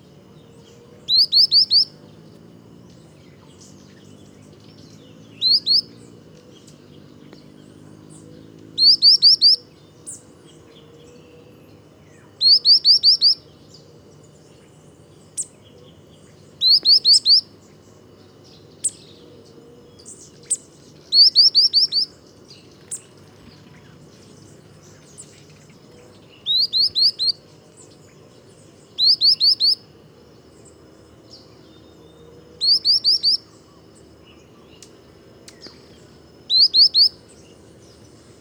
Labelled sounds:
White-lored Tyrannulet (Ornithion inerme)
- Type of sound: song